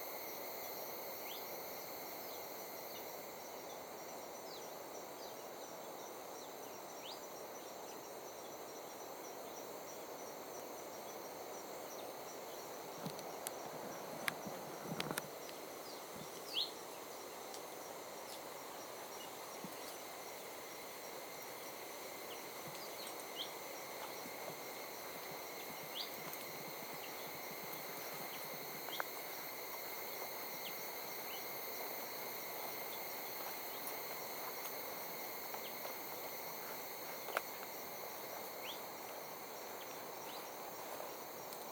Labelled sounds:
Melanesian Whistler (Pachycephala chlorura)
- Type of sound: call